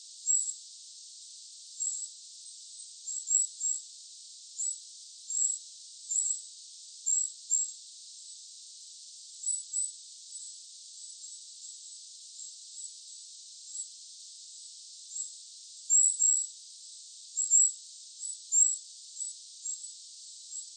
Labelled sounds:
Goldcrest (Regulus regulus)
- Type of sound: call